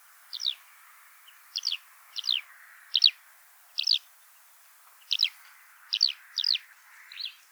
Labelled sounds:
Eurasian Skylark (Alauda arvensis)
- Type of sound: flight call
- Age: adult
- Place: Feldmark (near Hofstetten), Landsberg, Upper Bavaria, Bavaria, Germany
- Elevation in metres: 650
- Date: 2023-10-23 10:06
- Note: calls of an overflying migrating Skylark in the fields